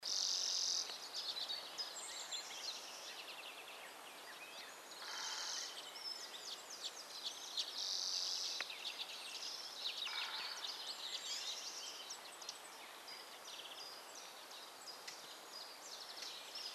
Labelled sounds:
Lesser Redpoll (Acanthis cabaret)
- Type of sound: call, song
- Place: Schiermonnikoog, Schiermonnikoog, Friesland, Netherlands
- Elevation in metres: 10
- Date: 2021-05-13 09:28